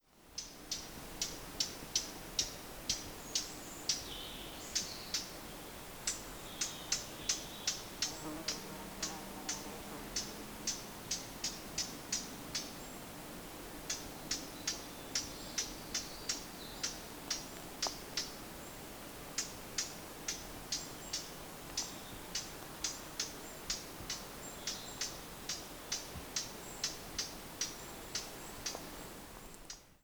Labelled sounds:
Eurasian Blackcap (Sylvia atricapilla)
- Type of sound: call
- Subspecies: gularis
- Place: Azores, Portugal
- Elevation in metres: 750
- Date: 2015-07-05 12:30